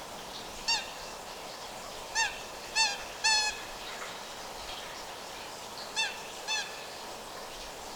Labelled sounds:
Eurasian Coot (Fulica atra)
- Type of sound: nocturnal flight call
- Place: Great Britain (near Croft), Leicestershire, England, United Kingdom
- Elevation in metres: 70
- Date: 2023-02-27 04:30
- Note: NO FILTER